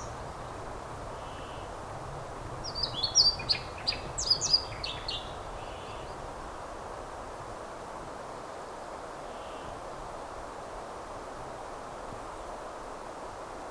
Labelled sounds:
Siberian Rubythroat (Calliope calliope)
- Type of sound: song